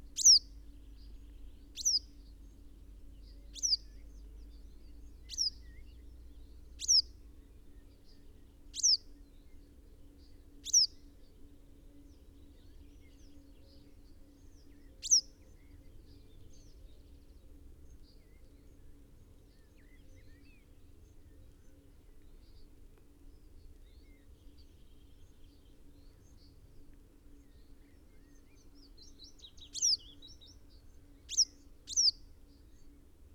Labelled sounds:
Western Yellow Wagtail (Motacilla flava)